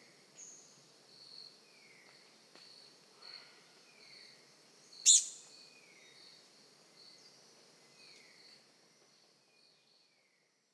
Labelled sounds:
Chestnut-belted Gnateater (Conopophaga aurita)
- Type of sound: song